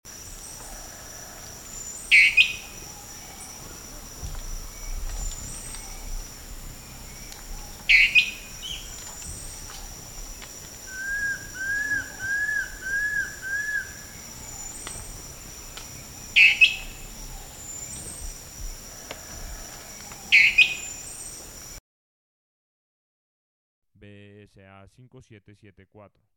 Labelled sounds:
Dwarf Tyrant-Manakin (Tyranneutes stolzmanni)
- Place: PNN Chiribiquete, cunaré- Amú, Colombia
- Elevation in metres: 350
- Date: 2001-01-02